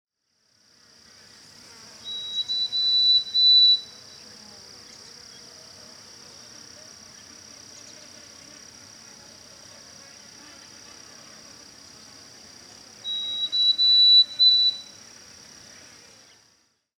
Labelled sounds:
Pied Honeyeater (Certhionyx variegatus)
- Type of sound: song
- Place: Nombinnie Nature Reserve, New South Wales, Australia
- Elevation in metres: 160
- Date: 2021-10-06 18:30